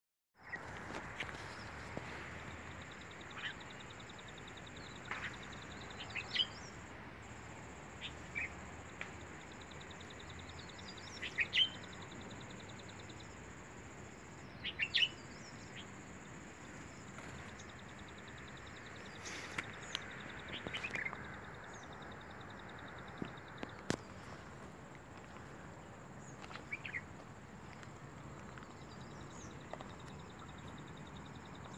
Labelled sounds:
White-eared Bulbul (Pycnonotus leucotis)
- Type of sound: call
- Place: Margalla Hills National Park, Islamabad District, Islamabad Capital Territory, Pakistan
- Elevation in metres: 1100
- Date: 2017-08-13 17:00
- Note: It was a rainy day and quite windy